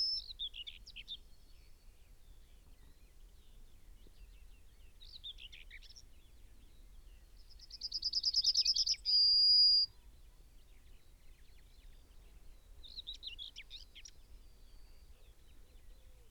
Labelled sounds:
Yellowhammer (Emberiza citrinella)
- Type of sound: song